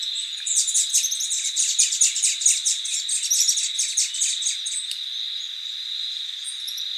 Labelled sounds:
Buff-bellied Tanager (Thlypopsis inornata)
- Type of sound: song
- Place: La Chonta (near Pucabamba), Chinchipe, Zamora Chinchipe, Ecuador
- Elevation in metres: 950
- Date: 2021-07-18 12:00